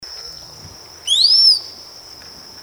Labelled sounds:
Rose-collared Piha (Lipaugus streptophorus)
- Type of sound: song
- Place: La Escalera - Canaima National Park - Venezuela, Venezuela
- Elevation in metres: 1400
- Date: 2011-10-01 17:17